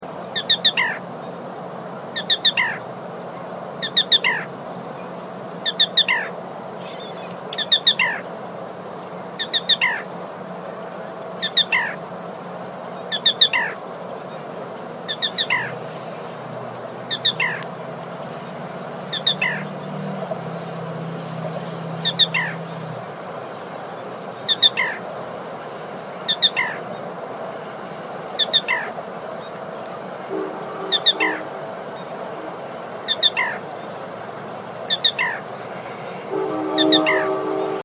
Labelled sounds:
Black Rail (Laterallus jamaicensis)
- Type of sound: call
- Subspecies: coturniculus
- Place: Martinez, Contra Costa, California, United States
- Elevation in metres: 0
- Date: 2013-03-01 17:30
- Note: Spontaneous call from dry marsh vegetation as sun set behind ridge. Within 5 feet of public trail. Another Black Rail was calling to the west, about 150 away. The other rail gave a growl call which I did not record. Recorded with iPhone and gain added in Raven Lite